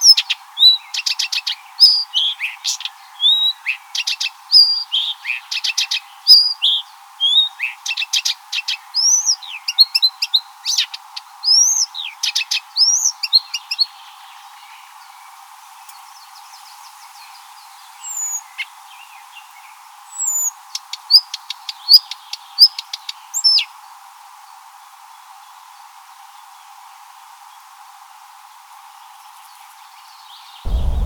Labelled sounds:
Blyth's Reed Warbler (Acrocephalus dumetorum)
- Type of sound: song